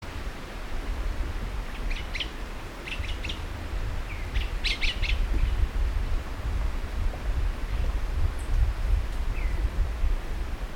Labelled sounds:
Palmchat (Dulus dominicus)
- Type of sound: call
- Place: Puerto Plata, Dominican Republic
- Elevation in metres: 60
- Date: 2015-01-24 12:30